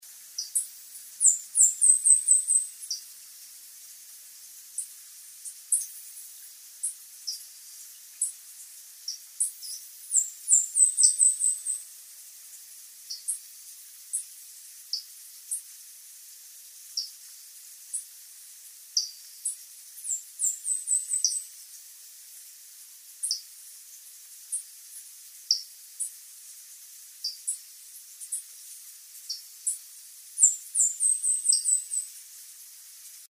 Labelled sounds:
Sao Francisco Sparrow (Arremon franciscanus)
- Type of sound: song
- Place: Palmeiras, Chapada Diamantina, Bahia., Brazil
- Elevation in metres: 750
- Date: 2011-08-13